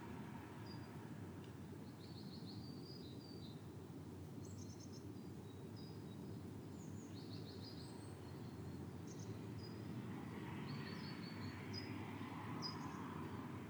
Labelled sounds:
Eurasian Blue Tit (Cyanistes caeruleus)
- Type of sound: call